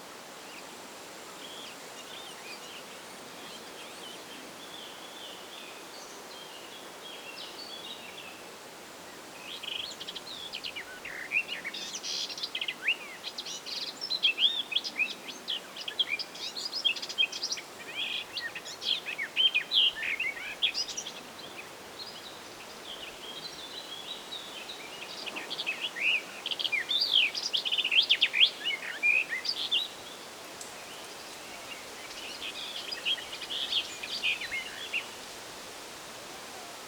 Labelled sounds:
Garden Warbler (Sylvia borin)